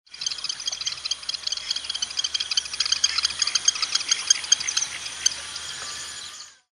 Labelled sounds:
Coastal Cisticola (Cisticola haematocephalus)